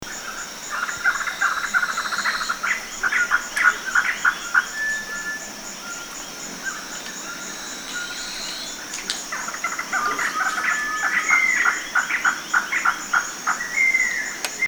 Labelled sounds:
Bananal Antbird (Cercomacra ferdinandi)
- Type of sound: canto
- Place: Reserva do Seu Luis, Couto Magalhaes-TO, Tocantins, Brazil
- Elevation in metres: 170
- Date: 2016-03-08 07:25
- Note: habitat:Transição (amaz./cerr.) - Mata Ciliar; recorder:Sony PCM-M10; microphone:Sennheiser ME-066; volume setting:7.; weather:Nublado